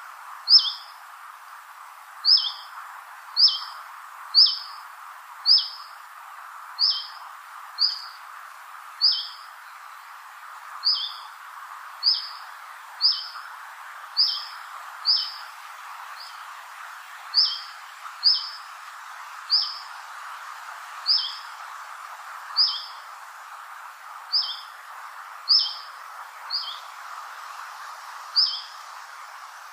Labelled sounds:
Common Chiffchaff (Phylloscopus collybita)
- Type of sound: call